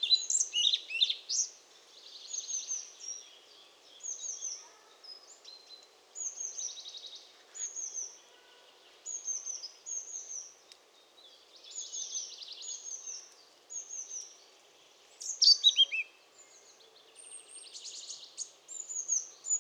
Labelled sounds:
European Pied Flycatcher (Ficedula hypoleuca)